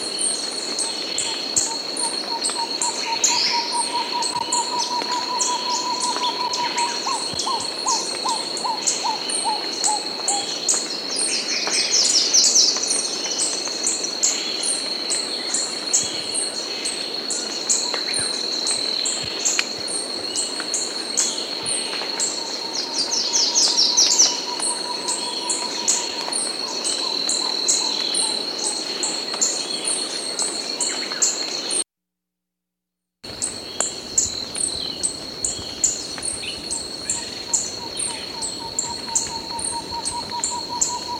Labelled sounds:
Tawny-bellied Hermit (Phaethornis syrmatophorus)
- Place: PNN Picachos, río Pato cuenca alta, Colombia
- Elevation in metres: 1300
- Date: 1997-11-01